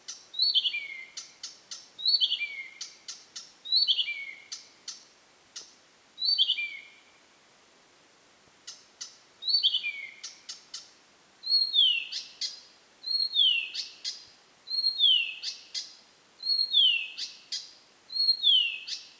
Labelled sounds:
Blyth's Reed Warbler (Acrocephalus dumetorum)
- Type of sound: song